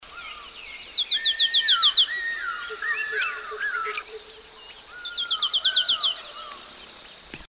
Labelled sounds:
Rand's Warbler (Randia pseudozosterops)
- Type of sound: song
- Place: Andasibe, Perinet, Toamasina, Madagascar
- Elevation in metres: 950
- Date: 2013-12-20 10:00